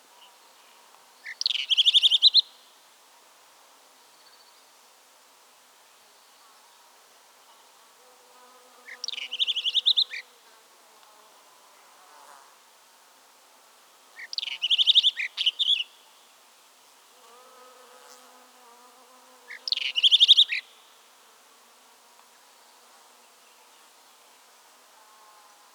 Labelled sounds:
Black Wheatear (Oenanthe leucura)
- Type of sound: song
- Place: Sierra de Cádiz (near Grazalema), Cádiz, Andalucía, Spain
- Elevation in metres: 950
- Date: 2018-05-26 18:00